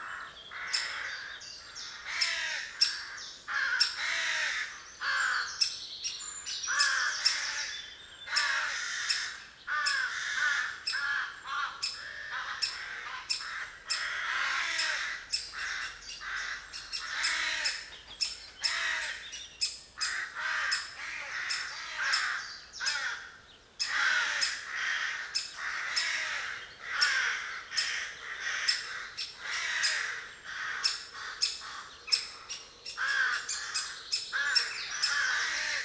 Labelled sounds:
Great Spotted Woodpecker (Dendrocopos major)